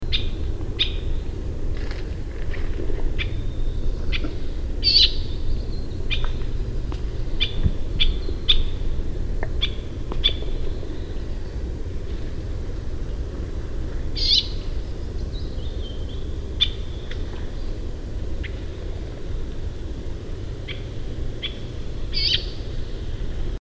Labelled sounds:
Garden Warbler (Sylvia borin)
- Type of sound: alarm call, call
- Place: Uppsala, Uppsala, Uppsala län, Sweden
- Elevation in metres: 20
- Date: 2019-05-28 06:40
- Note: Early morning with 15C, clear skies and a light wind outside Uppsala, Sweden. Bird moving in bushes along a pathway between a pond and the edge of a small pine forest with mixed in decidous trees. Calling/warning constantly while moving away. Some kind of thrush? Warbler? Never heard this before as far as I can remember. Solved: Comparing to other recordings it becomes a garden warbler